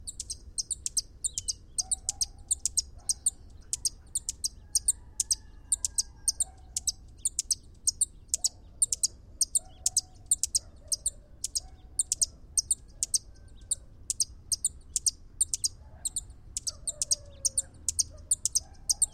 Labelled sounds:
Mexican Violetear (Colibri thalassinus)
- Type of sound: song
- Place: PARQUE ECOLOGICO AJUSCO MEDIO, Mexico
- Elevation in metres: 2700
- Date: 2015-08-08 08:00
- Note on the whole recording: wildtronics the bird you heard it's the one you see